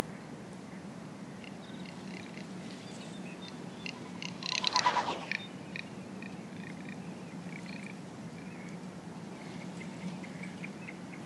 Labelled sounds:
Garganey (Spatula querquedula)
- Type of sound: nocturnal flight call
- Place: Tacumshane, Wexford, County Wexford, Ireland
- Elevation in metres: 0
- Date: 2022-03-26 05:00